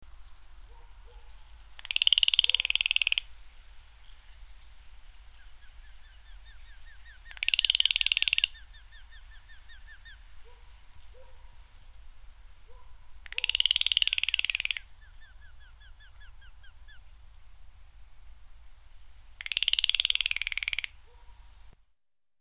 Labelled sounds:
Baillon's Crake (Zapornia pusilla)
- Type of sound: song
- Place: Ihanajärvi, Hartola, Finland
- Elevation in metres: 100
- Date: 1989-06-12
- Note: 4th Baillon's crake in Finland